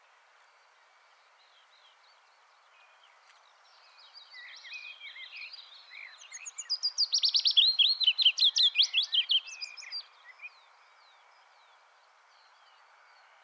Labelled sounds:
Willow Warbler (Phylloscopus trochilus)
- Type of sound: song